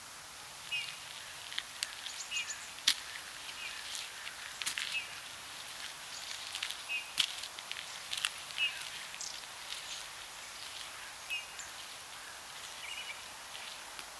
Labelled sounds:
Eurasian Bullfinch (Pyrrhula pyrrhula)
- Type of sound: call